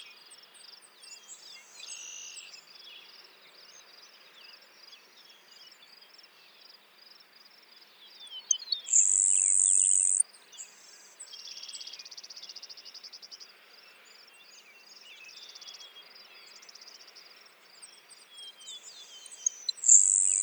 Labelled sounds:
Grasshopper Sparrow (Ammodramus savannarum)
- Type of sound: song